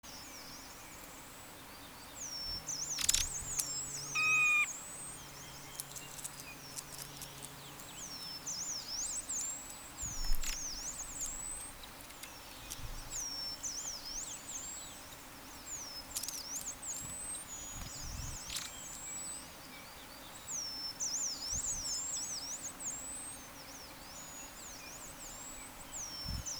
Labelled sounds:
Siberian Nuthatch (Sitta arctica)
- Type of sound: call, crackle and nasal squeak
- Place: Momskiy Natsional'nyy Ulus, Sakha Republic, Russian Federation
- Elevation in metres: 480
- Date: 2021-06-14 15:00